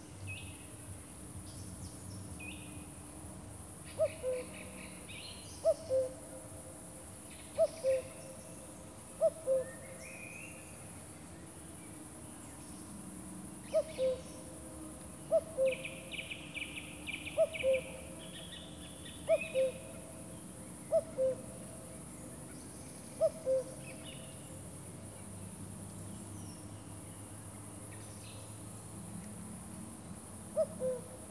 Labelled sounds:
Common Cuckoo (Cuculus canorus)